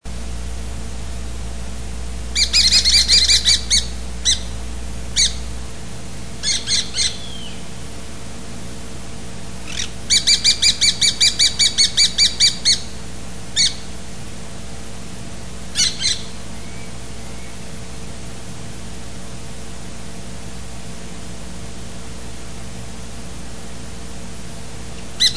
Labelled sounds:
Grey-breasted Parakeet (Pyrrhura griseipectus)
- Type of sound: call, song
- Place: Serra de Baturité, Ceará, Brazil
- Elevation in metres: 850
- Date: 2006-06-02 17:30
- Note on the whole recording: Two birds perched in canopy